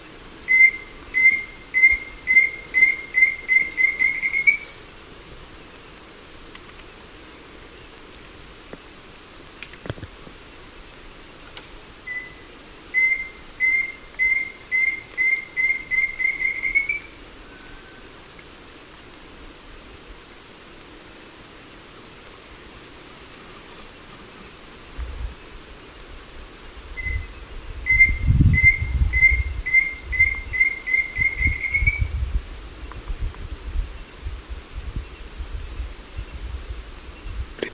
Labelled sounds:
Chestnut-naped Antpitta (Grallaria nuchalis)
- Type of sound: song